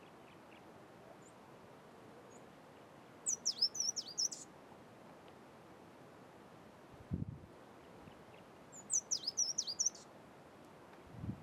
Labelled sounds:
Fairy Flycatcher (Stenostira scita)
- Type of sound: song